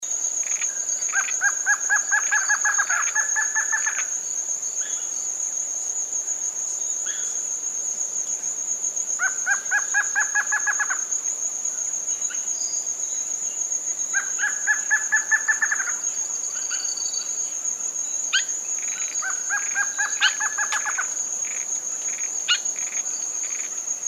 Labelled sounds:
Sooretama Slaty Antshrike (Thamnophilus ambiguus)
- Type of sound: song
- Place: Maraú, BA. Northern access road to town, Brazil
- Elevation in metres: 40
- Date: 2001-01-24 07:10